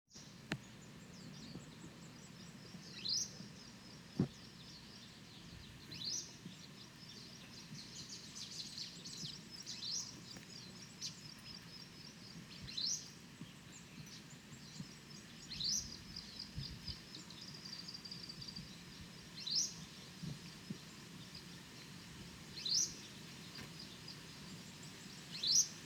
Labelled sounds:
White Wagtail (Motacilla alba)
- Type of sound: song
- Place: Taiwan, Nantou County, Taiwan Province
- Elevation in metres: 500
- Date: 2021-04-23 12:37